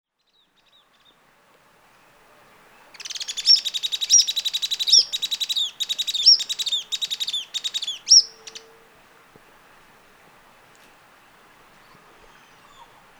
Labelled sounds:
Grey Elaenia (Myiopagis caniceps)
- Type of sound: canto
- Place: Rio Santo Antônio, Sao Roque de Minas-MG, Minas Gerais, Brazil
- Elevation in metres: 750
- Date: 2017-07-19 07:20